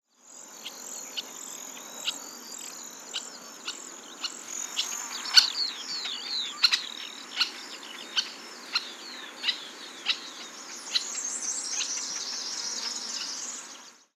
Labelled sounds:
Fairy Tern (Sternula nereis)
- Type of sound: flight call
- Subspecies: nereis
- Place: Waterhouse Conservation Area, Tasmania, Australia
- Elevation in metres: 10
- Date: 2020-11-23 10:00